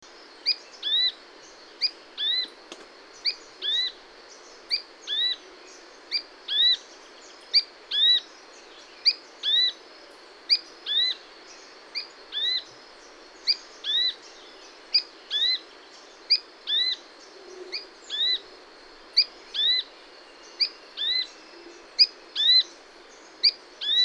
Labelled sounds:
Stripe-breasted Spinetail (Synallaxis cinnamomea)
- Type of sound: song
- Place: Barinitas, Bolivar, Barinas, Venezuela
- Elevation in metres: 1400
- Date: 2009-02-18 09:00